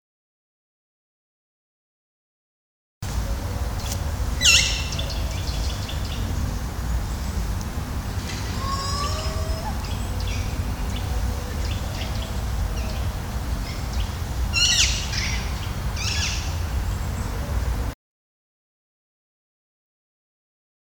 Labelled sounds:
Alexandrine Parakeet (Psittacula eupatria)
- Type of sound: call
- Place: Brussel, Flemish Brabant, Brussels Hoofdstedelijk Gewest, Belgium
- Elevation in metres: 50
- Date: 2019-10-19 17:00